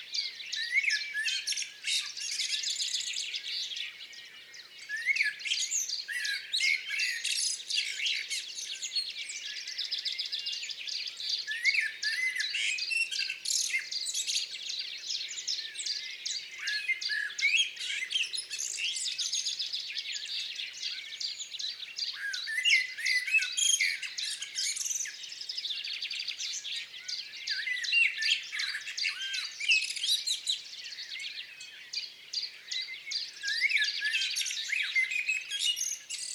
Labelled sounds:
Common Blackbird (Turdus merula)
- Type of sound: song